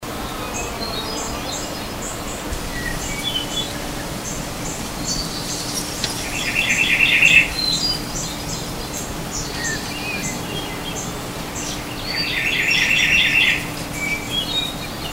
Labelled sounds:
Hermit Thrush (Catharus guttatus)
- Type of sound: song
- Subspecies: faxoni
- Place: Knoxville, Tennessee, United States
- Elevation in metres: 100
- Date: 2012-04-28
- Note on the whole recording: bird singing from the poplar in the back yard, probably the same bird from the morning, sorry about the neighborhood dogs